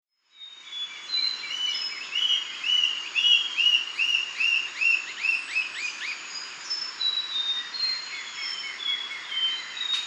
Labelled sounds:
Brown-billed Scythebill (Campylorhamphus pusillus)
- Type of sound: song
- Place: Braulio Carrillo NP, Quebrada Gonzalez HQ, Las Palmas trail, Heredia, Costa Rica
- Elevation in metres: 500
- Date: 2010-03-15 10:00
- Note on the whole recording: (Background: Streak-crowned Antvireo, Nightingale Wren)